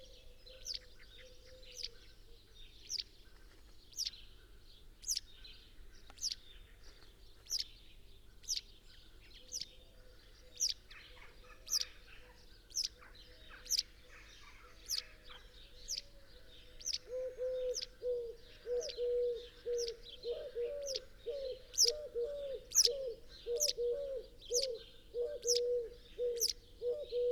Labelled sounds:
White Wagtail (Motacilla alba)
- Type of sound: call